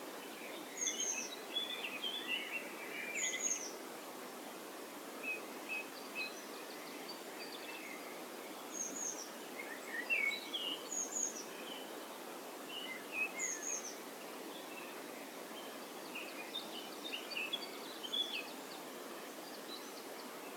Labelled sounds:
Eurasian Blue Tit (Cyanistes caeruleus)